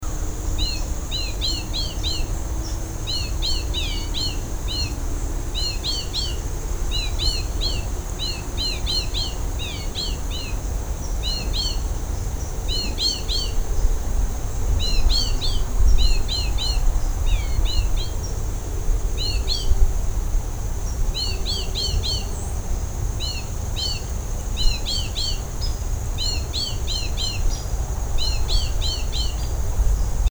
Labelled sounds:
American Goldfinch (Spinus tristis)
- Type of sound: call, traffic
- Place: Lions Conservancy Park (near Fargo), Cass County, North Dakota, United States
- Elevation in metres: 280
- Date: 2020-09-14 10:00